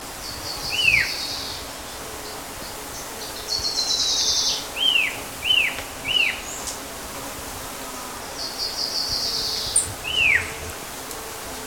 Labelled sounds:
Ocellated Tapaculo (Acropternis orthonyx)
- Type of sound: song
- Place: Podocarpus Cajanuma, Loja 2500 -, Ecuador
- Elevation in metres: 3500
- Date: 1993-12-25